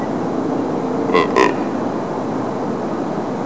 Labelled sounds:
Neotropic Cormorant (Nannopterum brasilianum)
- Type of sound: call
- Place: Glendale Recharge Ponds, Maricopa County, Arizona, United States
- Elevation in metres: 320
- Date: 2015-04-18 10:30